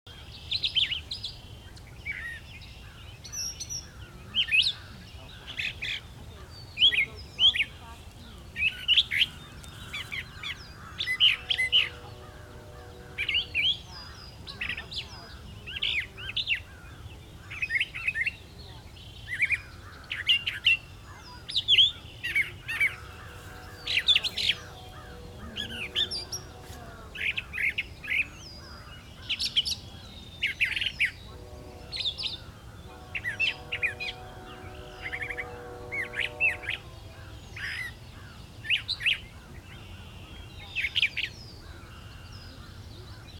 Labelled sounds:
Brown Thrasher (Toxostoma rufum)
- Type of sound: song
- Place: Green Lakes State Park, Onondaga County, New York, United States
- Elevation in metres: 200
- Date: 2019-05-04 09:00
- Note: Individual perched prominently atop a small tree, sang for several minutes unperturbed by our presence. Habitat was open field with some weedy shrubby areas